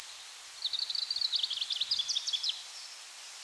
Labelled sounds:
Common Chaffinch (Fringilla coelebs)
- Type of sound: aberrant, song
- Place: Belton Woods, Grantham, United Kingdom
- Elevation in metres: 130
- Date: 2021-10-05 07:00
- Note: I can't for the life of me put a name to this one for some reason, somebody put me out of my misery please